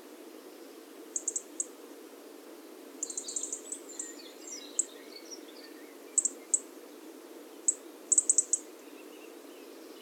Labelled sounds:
European Robin (Erithacus rubecula)
- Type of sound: song